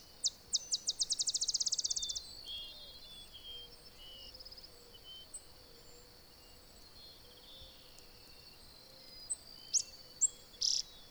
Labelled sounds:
Botteri's Sparrow (Peucaea botterii)
- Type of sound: song